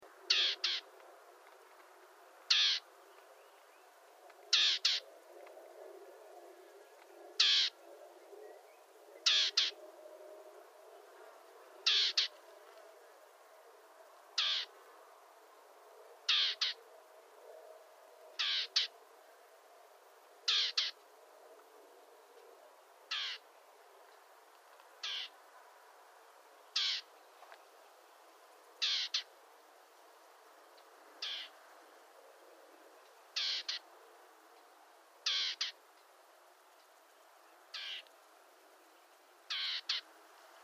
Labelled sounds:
Dartford Warbler (Curruca undata)
- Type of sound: call
- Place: L'Anoia (near El Bruc), Barcelona, Catalunya, Spain
- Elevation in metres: 650
- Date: 2015-06-17 12:23